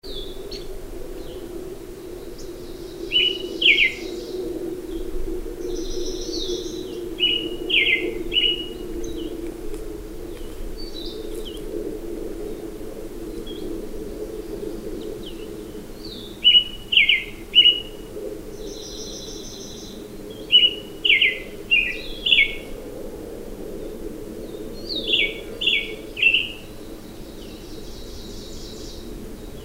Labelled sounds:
American Robin (Turdus migratorius)
- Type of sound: song
- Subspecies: achrusterus
- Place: Cherohala Skyway, Hooper Bald, Nantahala National Forest, North Carolina, United States
- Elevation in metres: 1649
- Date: 2011-05-29